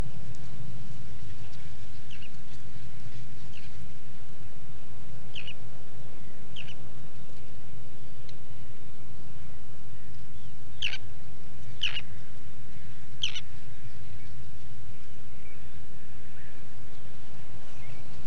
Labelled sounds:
Roseate Tern (Sterna dougallii)
- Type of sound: nocturnal flight call
- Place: Carne, Wexford, County Wexford, Ireland
- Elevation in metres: 0
- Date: 2022-07-13 02:30